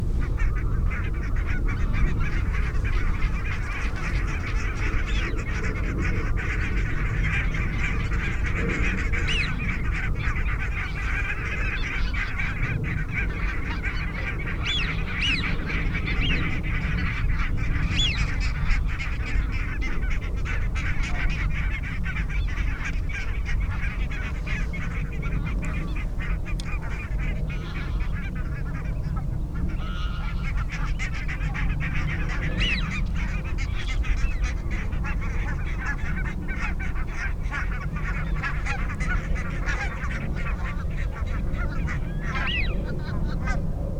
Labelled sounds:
Barnacle Goose (Branta leucopsis)
- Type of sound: call
- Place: Strijen, Strijen, Zuid-Holland, Netherlands
- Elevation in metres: 0
- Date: 2018-12-30 08:30